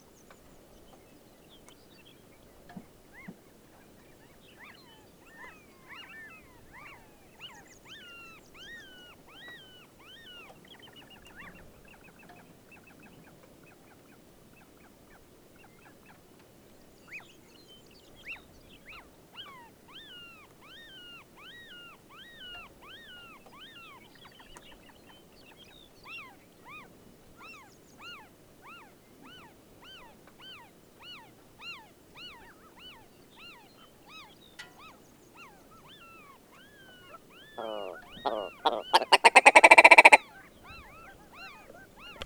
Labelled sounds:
Willow Ptarmigan (Lagopus lagopus)
- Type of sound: song